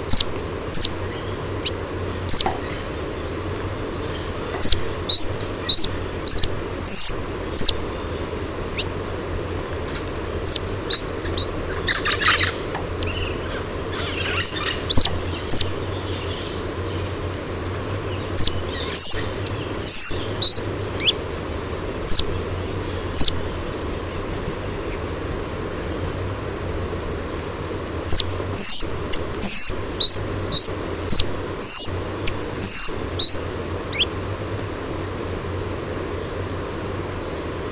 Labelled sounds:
Scaly-breasted Hummingbird (Phaeochroa cuvierii)
- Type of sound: song